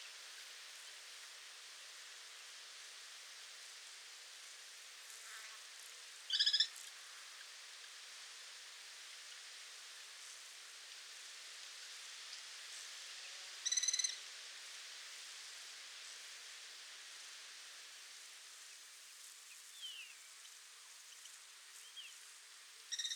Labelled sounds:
Red-footed Falcon (Falco vespertinus)